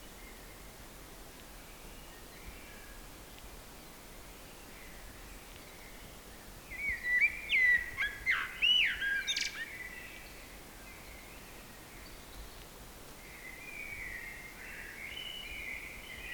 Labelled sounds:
Common Blackbird (Turdus merula)
- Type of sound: song